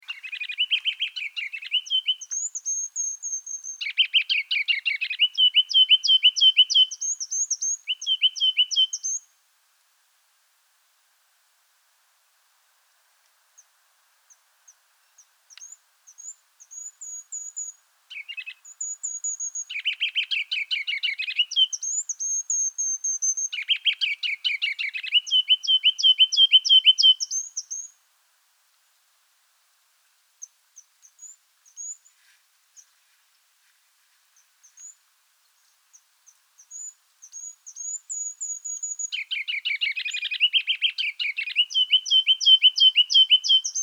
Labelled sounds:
Ruby-crowned Kinglet (Corthylio calendula)
- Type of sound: song
- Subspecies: calendula
- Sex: male
- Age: adult
- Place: Hannagan Meadow region, Greenlee County, Arizona, United States
- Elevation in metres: 2700
- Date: 2019-05-29 17:45
- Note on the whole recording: 10 m up (2/3 of the way up) in a spruce tree